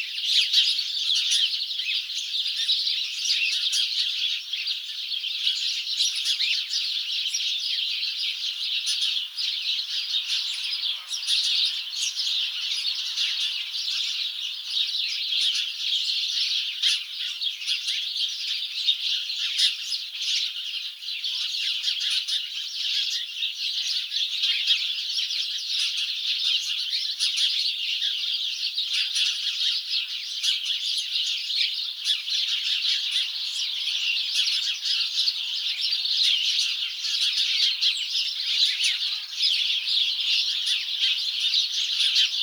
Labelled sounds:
House Sparrow (Passer domesticus)